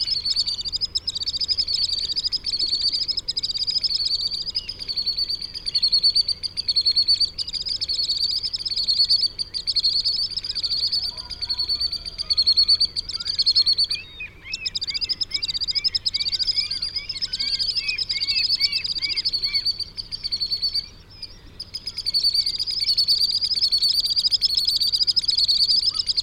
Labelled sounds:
Common Sandpiper (Actitis hypoleucos)